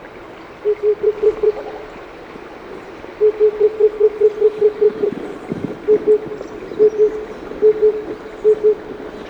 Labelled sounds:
Oriental Cuckoo (Cuculus optatus)
- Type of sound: song
- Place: Bol'shaya Rechka, Irkutsky District, Irkutskaya oblast', Russian Federation
- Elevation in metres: 460
- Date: 2019-06-18 11:00